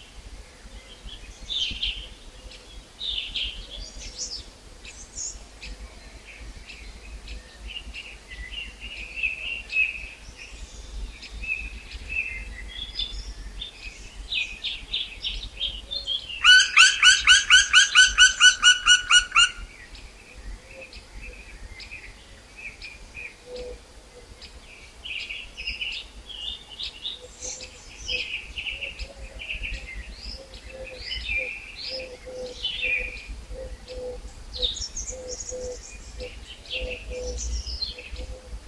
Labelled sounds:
Black Woodpecker (Dryocopus martius)
- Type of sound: song